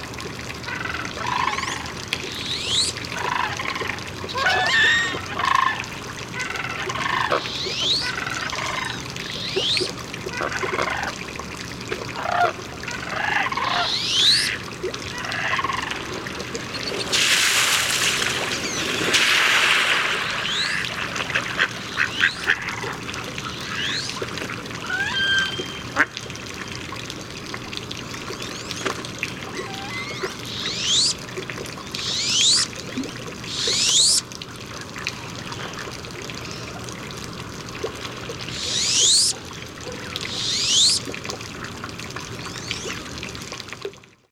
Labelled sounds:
Wood Duck (Aix sponsa)
- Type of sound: call